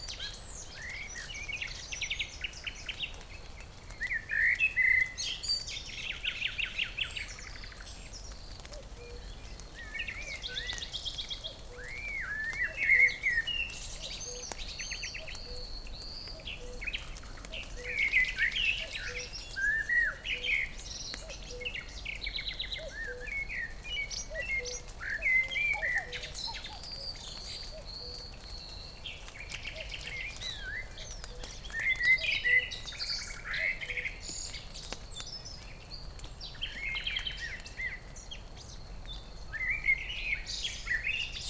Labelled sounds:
Common Blackbird (Turdus merula)